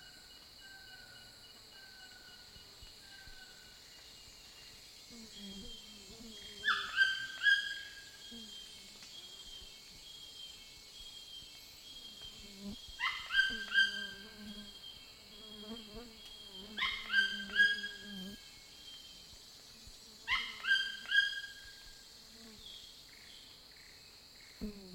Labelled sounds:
White-throated Toucan (Ramphastos tucanus)